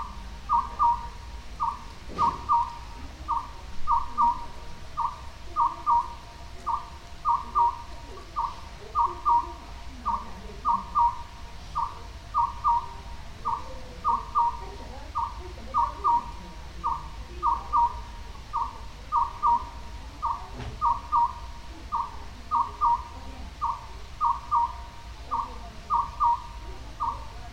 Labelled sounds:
Oriental Scops Owl (Otus sunia)
- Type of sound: song